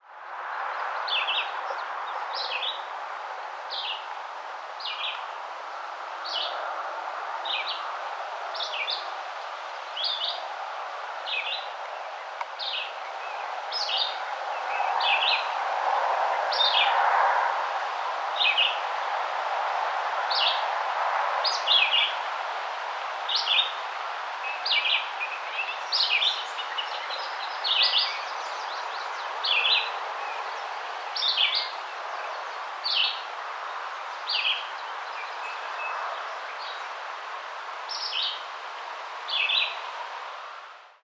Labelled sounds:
Philadelphia Vireo (Vireo philadelphicus)
- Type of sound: song
- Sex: male
- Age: adult
- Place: Foothills Land Conservancy, Franklin Cty, Maine, United States
- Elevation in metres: 180
- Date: 2017-06-09 7:07